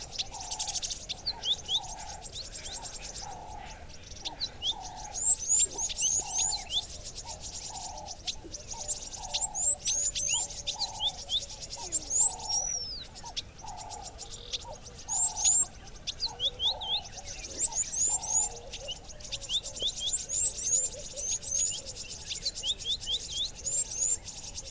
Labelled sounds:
Red-billed Firefinch (Lagonosticta senegala)
- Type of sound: Song